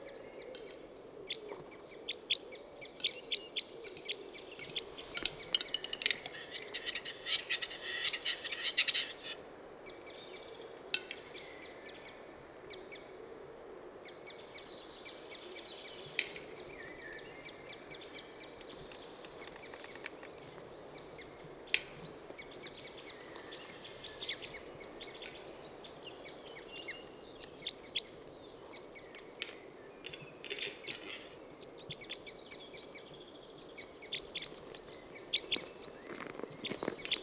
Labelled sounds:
Western Capercaillie (Tetrao urogallus)
- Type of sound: song
- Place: Bellefontaine, Jura, Bourgogne-Franche-Comté, France
- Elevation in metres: 1100
- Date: 2021-04-23 07:00